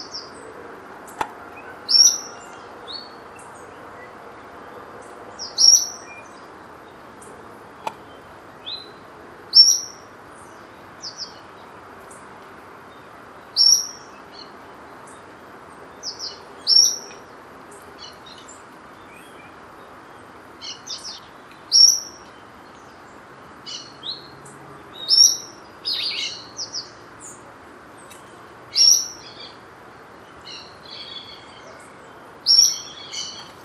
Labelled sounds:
Yellow-olive Flatbill (Tolmomyias sulphurescens)
- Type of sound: song